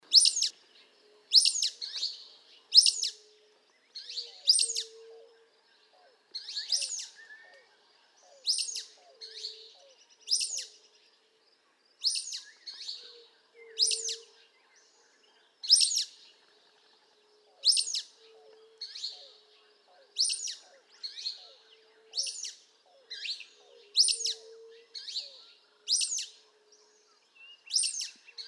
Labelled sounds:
Sulphur-bellied Flycatcher (Myiodynastes luteiventris)
- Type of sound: call
- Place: Arroyo La Aduana, Álamos, Sonora, Mexico
- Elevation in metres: 500
- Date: 2018-07-23 06:09